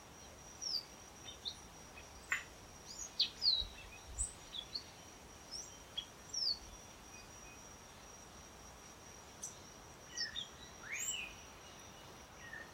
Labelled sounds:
Crimson-collared Tanager (Ramphocelus sanguinolentus)
- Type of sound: song